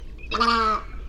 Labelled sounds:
Little Egret (Egretta garzetta)
- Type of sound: call
- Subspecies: garzetta
- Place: Pla de Mallorca (near Muro), Illes Balears, Illes Balears, Spain
- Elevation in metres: 0
- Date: 2018-04-08 18:30